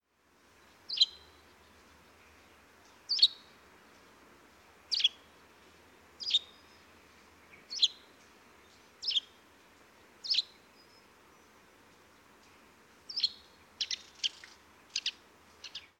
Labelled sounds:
Eurasian Tree Sparrow (Passer montanus)
- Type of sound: call, flight call
- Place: Umeå stad, Västerbottens län, Sweden
- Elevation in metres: 10
- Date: 2020-03-26 08:00